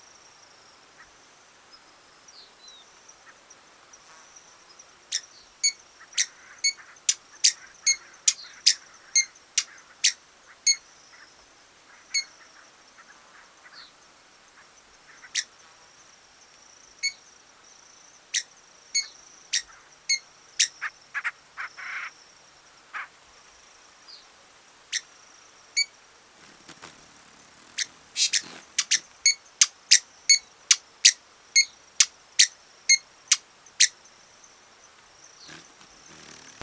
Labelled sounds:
Hooded Visorbearer (Augastes lumachella)
- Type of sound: song